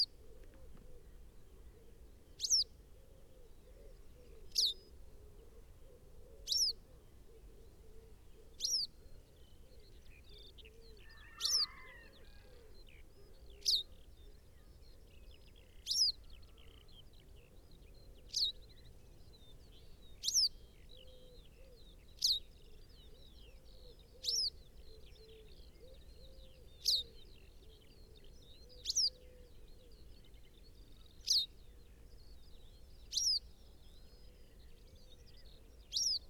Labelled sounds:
Western Yellow Wagtail (Motacilla flava)
- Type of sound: call, flight call
- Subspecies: flavissima
- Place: Ryedale District (near West Heslerton), North Yorkshire, England, United Kingdom
- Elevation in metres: 160
- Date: 2018-07-18 05:29